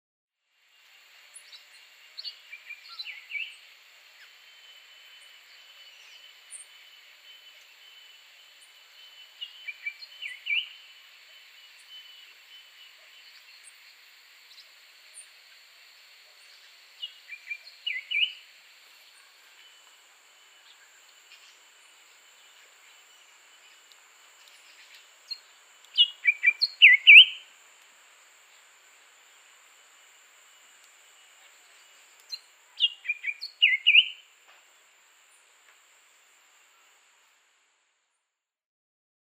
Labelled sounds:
Olivaceous Saltator (Saltator olivascens)
- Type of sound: song
- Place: Reserva Natural Agua fría, Martinica parte baja, Ibagué, Tolima, Colombia
- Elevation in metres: 1200
- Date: 2017-07-17 16:05